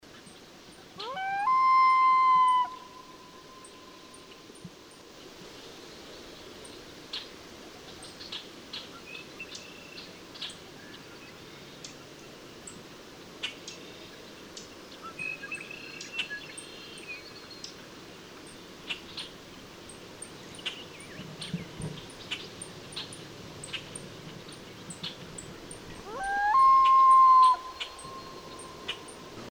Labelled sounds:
Common Loon (Gavia immer)
- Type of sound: call
- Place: Long Lake, near Chetwynd, British Columbia, Canada
- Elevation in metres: 700
- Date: 2014-06-19 08:57